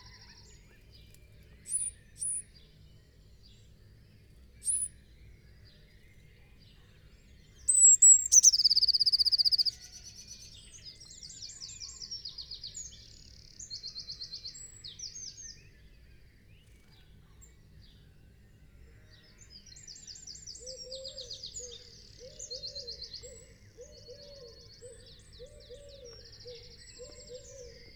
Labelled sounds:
Eurasian Blue Tit (Cyanistes caeruleus)
- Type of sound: song